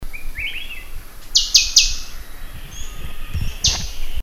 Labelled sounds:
Purple-naped Sunbird (Kurochkinegramma hypogrammicum)
- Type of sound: call
- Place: Seima Biodiversity Conservation Area - trails behind HQ, Cambodia
- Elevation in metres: 150
- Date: 2012-04-18 11:40